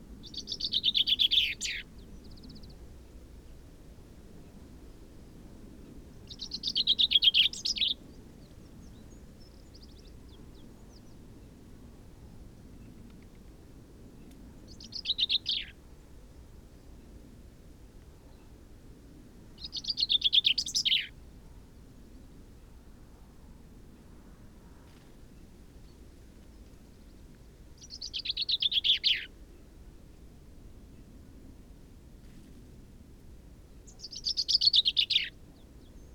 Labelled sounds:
Common Chaffinch (Fringilla coelebs)
- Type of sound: song